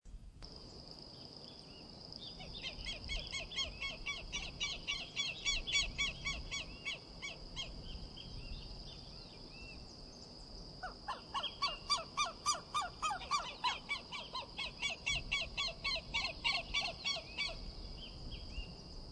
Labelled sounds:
Southern Lapwing (Vanellus chilensis)
- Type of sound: alarm call, call
- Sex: female, male
- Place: Estancia La Candelaria, Buenos Aires, Argentina
- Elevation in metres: 30
- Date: 1978-09-25 13:00
- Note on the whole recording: Calls of a lapwing pair on a pasture. They had 3 non-flying juveniles